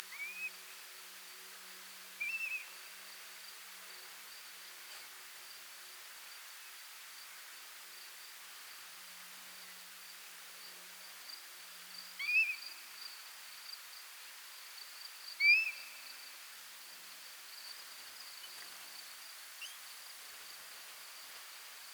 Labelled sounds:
Ferruginous Hawk (Buteo regalis)
- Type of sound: call
- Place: Big Butter Creek Lane, Morrow County, Oregon, United States
- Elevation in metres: 440
- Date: 2022-06-15 14:31